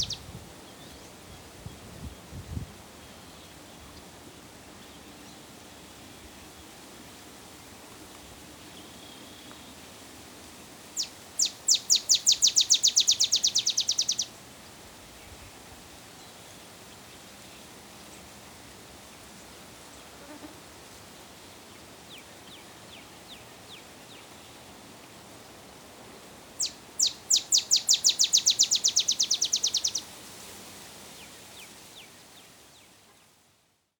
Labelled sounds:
Olive Sparrow (Arremonops rufivirgatus)
- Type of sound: song